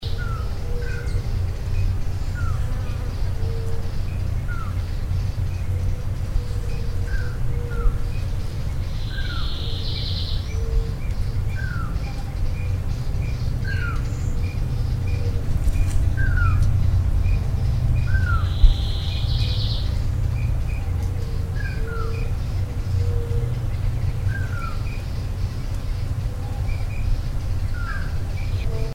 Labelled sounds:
Lance-tailed Manakin (Chiroxiphia lanceolata)
- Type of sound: song
- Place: Parque Nacional Natural Macuira, Colombia
- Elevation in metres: 500
- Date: 2005-07-05 08:00